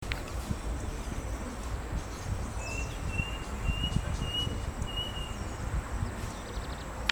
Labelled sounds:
Striped Cuckoo (Tapera naevia)
- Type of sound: song
- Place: Saint-Laurent-du-Maroni, Saint Laurent Du Maroni, French Guiana
- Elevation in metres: 40
- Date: 2018-07-06 09:00